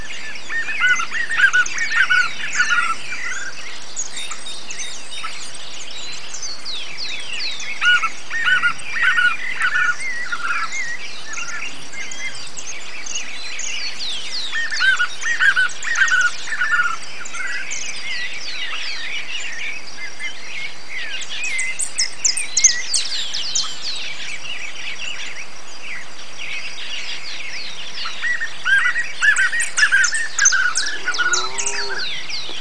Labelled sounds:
White-eared Puffbird (Nystalus chacuru)
- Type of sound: song
- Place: Petrolândia, Santa Catarina, Brazil
- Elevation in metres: 900
- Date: 2010-12-11 17:28